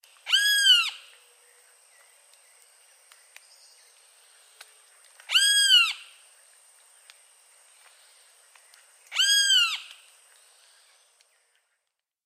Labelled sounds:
Great Kiskadee (Pitangus sulphuratus)
- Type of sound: call
- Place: REGUA 'Forest Fragment', RJ, Brazil
- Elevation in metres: 70
- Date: 2015-10-04 05:30